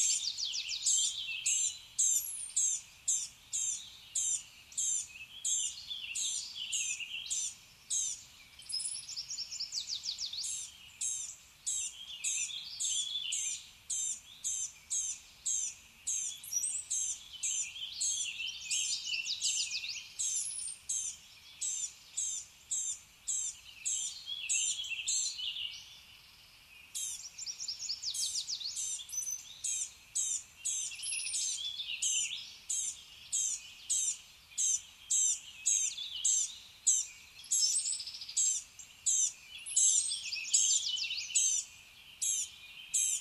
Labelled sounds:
Blue-grey Gnatcatcher (Polioptila caerulea)
- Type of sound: song